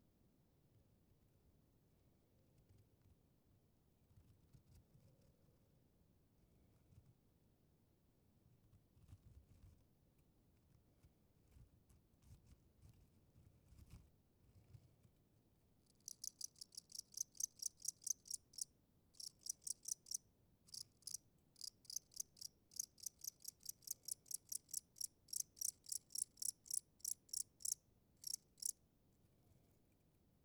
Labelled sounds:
Two-spotted Cricket (Gryllus bimaculatus)
- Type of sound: calling song